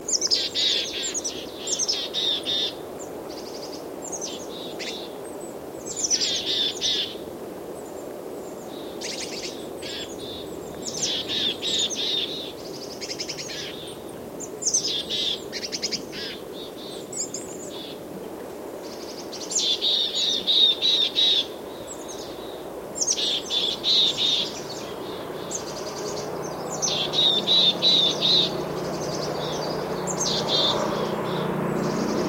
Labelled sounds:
Mountain Chickadee (Poecile gambeli)
- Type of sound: call
- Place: Buckhorn Campground, San Gabriel Mountains, Los Angeles County, California, United States
- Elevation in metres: 2000
- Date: 2015-02-15 13:41